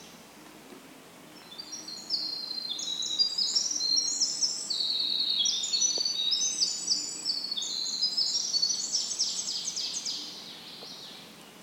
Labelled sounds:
Winter Wren (Troglodytes hiemalis)
- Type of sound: song